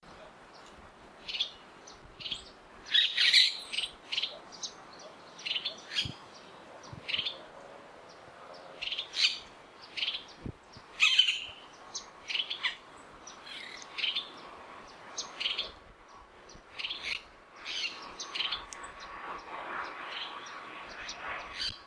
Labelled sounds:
Western Tanager (Piranga ludoviciana)
- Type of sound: alarm call
- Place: Tegucigalpa, Francisco Morazan, Honduras
- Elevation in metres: 1000
- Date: 2014-03-01 08:30